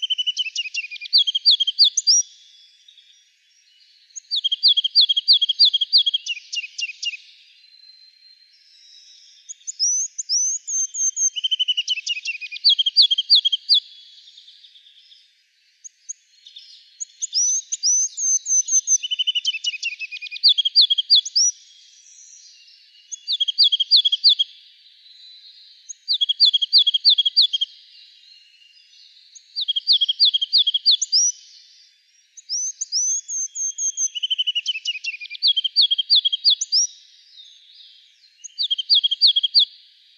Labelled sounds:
Ruby-crowned Kinglet (Corthylio calendula)
- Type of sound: song